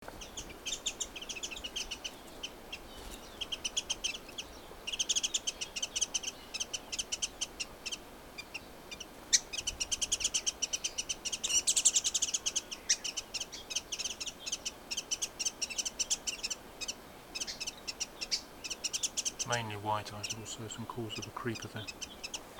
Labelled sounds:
Warbling White-eye (Zosterops japonicus)
- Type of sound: call
- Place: Waikamoi Reserve, Haleakala, Maui Island, Hawaii, United States
- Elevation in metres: 1850
- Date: 2010-06-22 12:00
- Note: Introduced on Hawaii. Not sure about the subspecies. Common by voice